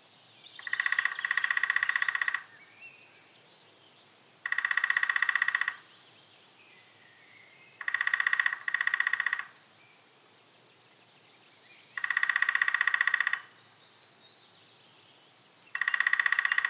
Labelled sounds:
Lesser Spotted Woodpecker (Dryobates minor)
- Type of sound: drumming